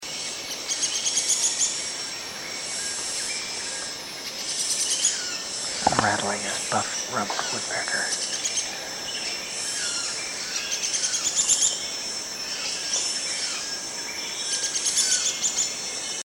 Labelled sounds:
Buff-rumped Woodpecker (Meiglyptes tristis)
- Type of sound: song
- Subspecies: grammithorax
- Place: Sabah: Sepilok, Borneo, Malaysia
- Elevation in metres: 30
- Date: 1996-07-24
- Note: Ref.: Borneo1: 42:25-42:41